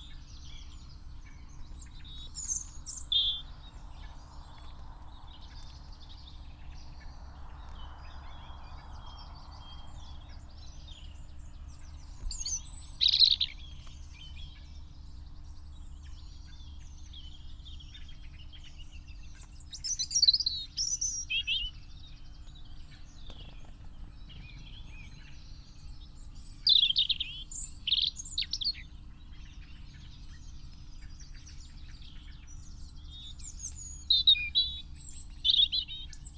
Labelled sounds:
European Robin (Erithacus rubecula)
- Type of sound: song